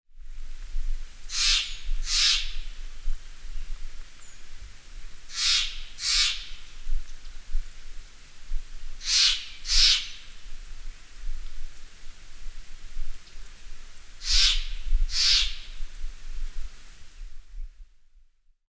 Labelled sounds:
Steller's Jay (Cyanocitta stelleri)
- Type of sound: call
- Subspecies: macrolopha
- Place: Upper Ramsey Canyon, Huachuca Mtns, Cochise County, Arizona, United States
- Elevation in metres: 2000
- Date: 2020-07-07 13:40